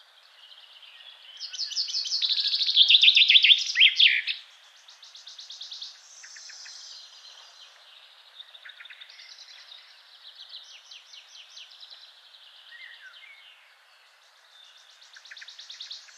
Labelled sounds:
Common Chaffinch (Fringilla coelebs)
- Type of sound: song